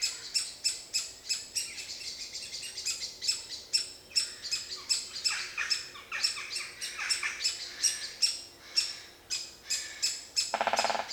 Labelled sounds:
Great Spotted Woodpecker (Dendrocopos major)